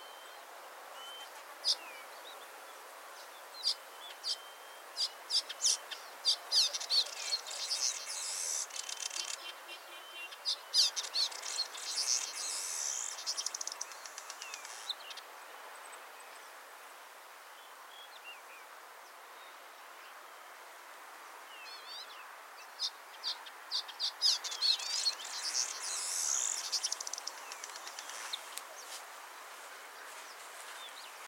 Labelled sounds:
Rüppell's Weaver (Ploceus galbula)
- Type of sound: song